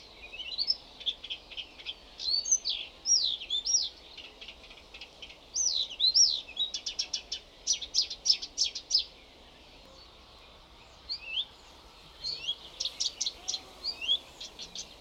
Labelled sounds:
Blyth's Reed Warbler (Acrocephalus dumetorum)
- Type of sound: song